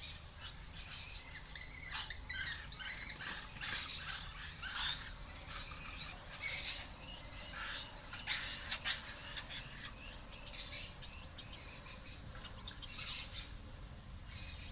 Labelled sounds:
Lesser Kestrel (Falco naumanni)